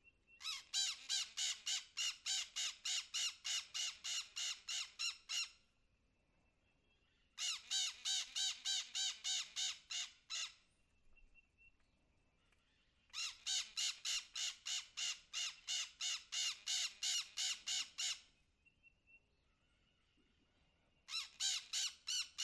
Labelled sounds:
Scarlet-fronted Parakeet (Psittacara wagleri)
- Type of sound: call